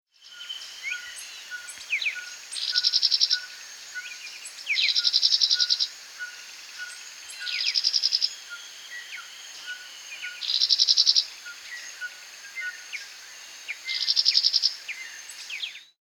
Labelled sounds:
Rufous-bellied Euphonia (Euphonia rufiventris)
- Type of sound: call
- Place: ACTS Explornapo, Loreto, Peru
- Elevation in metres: 120
- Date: 2010-07-25 7:30